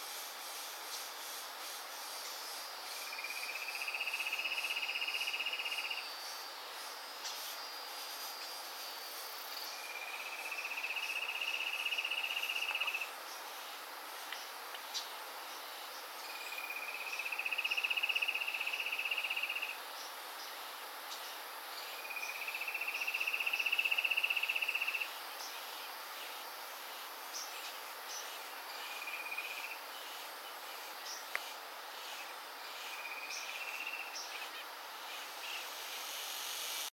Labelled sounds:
Trilling Gnatwren (Ramphocaenus melanurus)